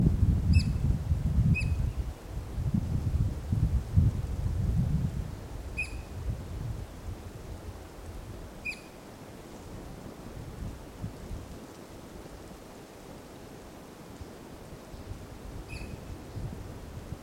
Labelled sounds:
Kadavu Honeyeater (Meliphacator provocator)
- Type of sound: call
- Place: Vunisea Airstrip, Kadavu, Fiji
- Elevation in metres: 50
- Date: 2011-04-13 12:00